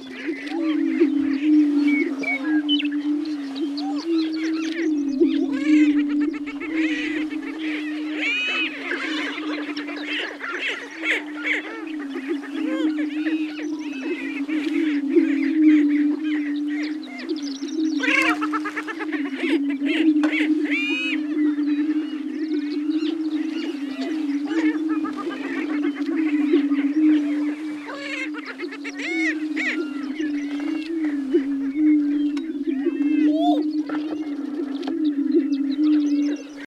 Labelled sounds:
Greater Prairie Chicken (Tympanuchus cupido)
- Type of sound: song